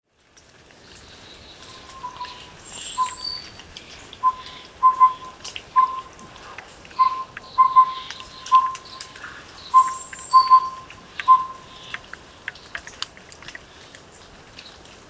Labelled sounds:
Collared Owlet (Taenioptynx brodiei)
- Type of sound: song
- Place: Cloud's End, Uttarakhand, India
- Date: 2019-04-18 5:54